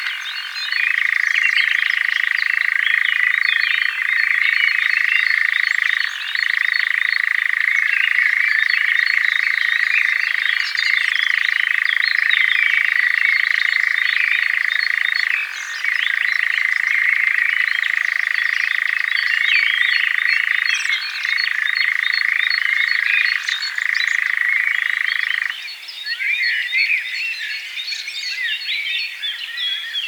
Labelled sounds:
European Nightjar (Caprimulgus europaeus)
- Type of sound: song
- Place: Arrondissement de Lodève (near Valflaunès), Hérault, Occitanie, France
- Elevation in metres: 320
- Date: 2023-06-02 05:10